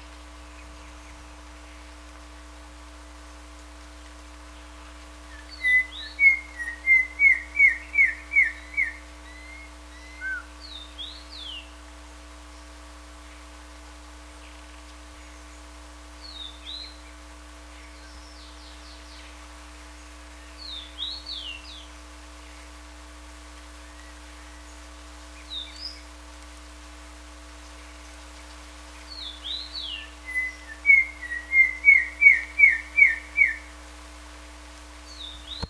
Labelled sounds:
White-browed Antpitta (Hylopezus ochroleucus)
- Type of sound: song